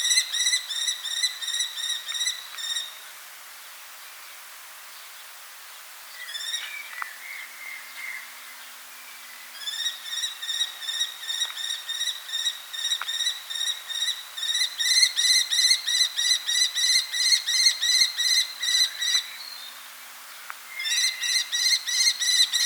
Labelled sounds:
Common Kestrel (Falco tinnunculus)
- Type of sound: begging call